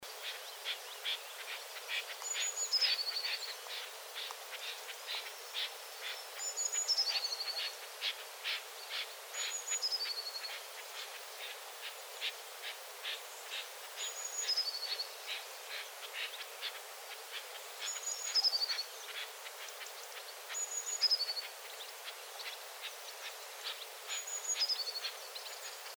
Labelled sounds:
Red-legged Partridge (Alectoris rufa)
- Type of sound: call
- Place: Ervedal, Avis, Portalegre, Portugal
- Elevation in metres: 200
- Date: 2019-02-13 10:00
- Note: Editing: High-pass filter, cutoff frequency 500Hz, some amplification. Equipment: Olympus LS-12 digital recorder with Audio-technica ATR 6550 shotgun